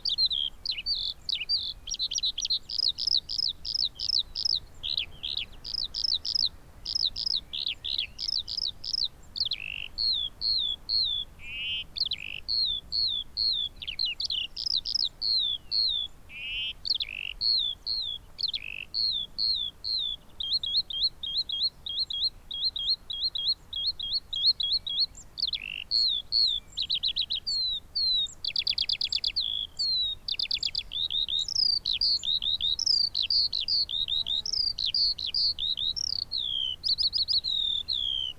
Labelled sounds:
Eurasian Skylark (Alauda arvensis)
- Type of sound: song